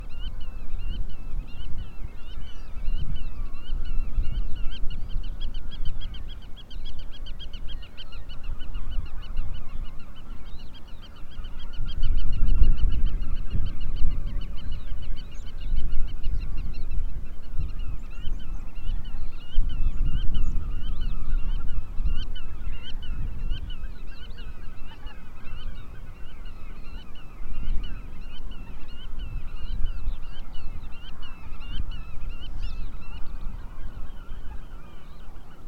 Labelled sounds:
Black-tailed Godwit (Limosa limosa)
- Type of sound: call, duet, flight call, song
- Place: Stavoren, Súdwest Fryslân, Friesland, Netherlands
- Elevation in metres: 0
- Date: 2023-03-26 08:25